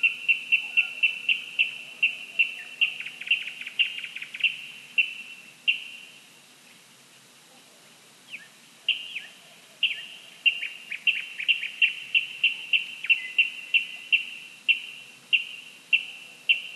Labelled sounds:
Water Rail (Rallus aquaticus)
- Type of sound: song